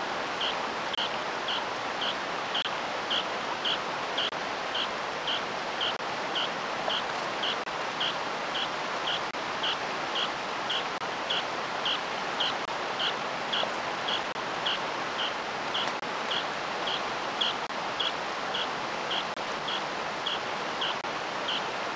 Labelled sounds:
Vilcabamba Tapaculo (Scytalopus urubambae)
- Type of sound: song